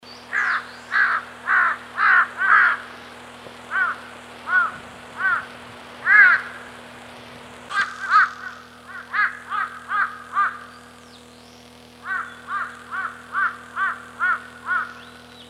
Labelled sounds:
Large-billed Crow (Corvus macrorhynchos)
- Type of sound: call
- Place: Bychikha, Khabarovsky District, Khabarovsk Krai, Russian Federation
- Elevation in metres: 80
- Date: 1994-05-20 17:00